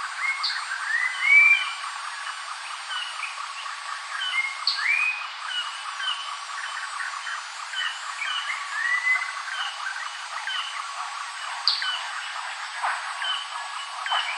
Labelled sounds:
Tanzanian Illadopsis (Illadopsis distans)
- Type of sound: song